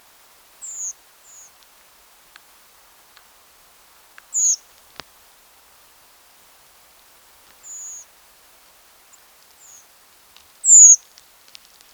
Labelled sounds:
Redwing (Turdus iliacus)
- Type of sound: flight call
- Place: Ushant Airport (near Ushant), Finistere, Brittany, France
- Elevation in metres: 40
- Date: 2021-11-09 09:00